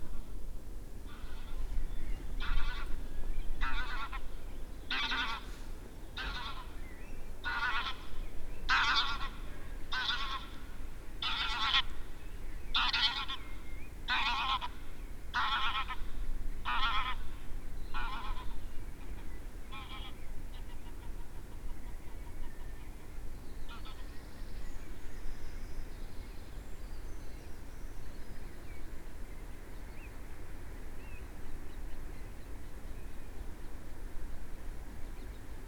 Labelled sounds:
Greylag Goose (Anser anser)
- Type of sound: flight call
- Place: Dervaig, Argyll and Bute, Scotland, United Kingdom
- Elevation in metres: 0
- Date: 2013-04-15 20:30
- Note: Greylag goose calls ... not filtered ... parabolic ... windy